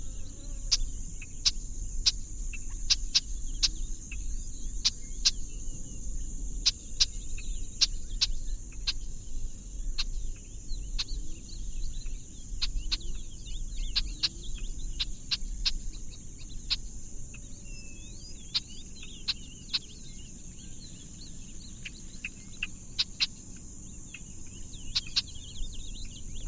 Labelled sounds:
Red-winged Blackbird (Agelaius phoeniceus)
- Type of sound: call
- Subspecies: richmondi
- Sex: female
- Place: Minatitlan, refineria de SAnta Alejandrina, Veracruz, Mexico
- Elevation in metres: 40
- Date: 2015-07-27 07:30
- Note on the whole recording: perched on a tigs